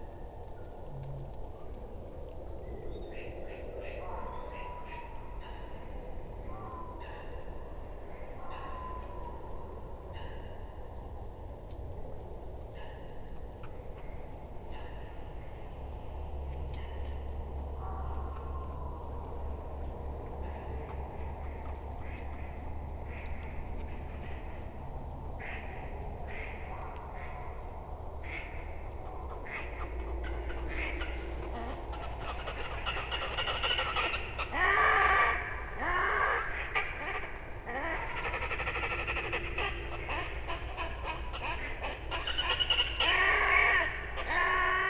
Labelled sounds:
Red-necked Grebe (Podiceps grisegena)
- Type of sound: song